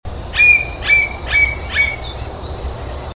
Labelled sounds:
Blond-crested Woodpecker (Celeus flavescens)
- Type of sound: song
- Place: Lavras, Lavras, Minas Gerais, Brazil
- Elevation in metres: 750
- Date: 2013-09-08 13:00